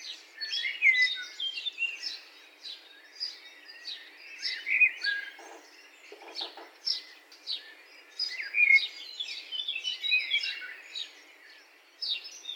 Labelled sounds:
House Sparrow (Passer domesticus)